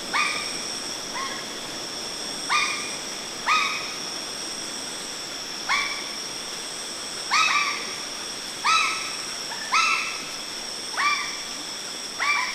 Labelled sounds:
Grey Crow (Corvus tristis)